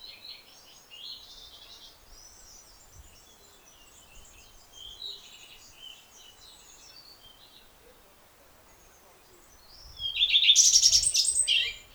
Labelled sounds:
Common Redstart (Phoenicurus phoenicurus)
- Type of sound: song